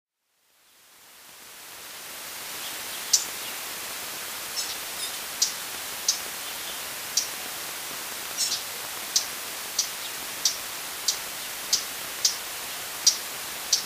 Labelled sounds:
Eurasian Blackcap (Sylvia atricapilla)
- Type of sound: call
- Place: Sa Cabaneta, Illes Balears, Spain
- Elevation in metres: 90
- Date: 2021-12-19 07:48
- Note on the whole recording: Natural calls by Audiomoth @ 32kHz. Minimal high pass filter applied